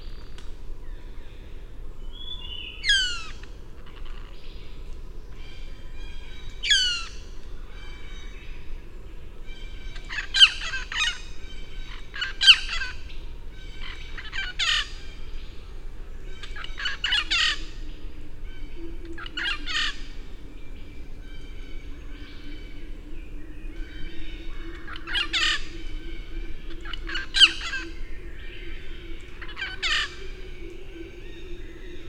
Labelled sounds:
Red-breasted Parakeet (Psittacula alexandri)
- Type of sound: social calls
- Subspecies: fasciata
- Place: Cát Tiên National Park, Tân Phú, Dong Nai, Vietnam
- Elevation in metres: 140
- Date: 2017-02-03 09:59
- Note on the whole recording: Single bird 15m above me in tree